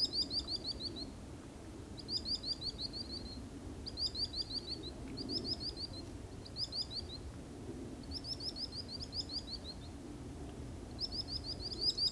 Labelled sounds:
Common Sandpiper (Actitis hypoleucos)
- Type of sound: call